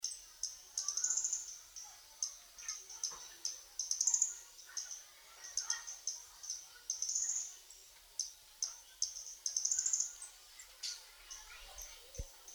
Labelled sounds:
Fire-breasted Flowerpecker (Dicaeum ignipectus)
- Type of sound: call
- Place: Location Pemayangtse Monastery area, West Sikkim, Sikkim, India
- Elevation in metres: 2100
- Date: 2019-04-21 10:20